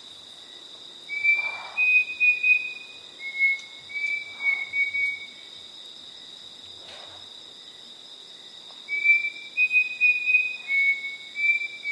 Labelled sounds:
Pavonine Cuckoo (Dromococcyx pavoninus)
- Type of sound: song